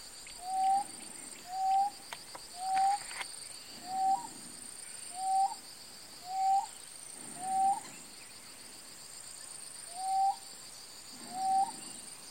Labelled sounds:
Red-chested Flufftail (Sarothrura rufa)
- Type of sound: call
- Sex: male
- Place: Choma, Southern, Zambia
- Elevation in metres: 1400
- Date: 2015-02-02 16:30
- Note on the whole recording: Calls of male given from dense reedbeds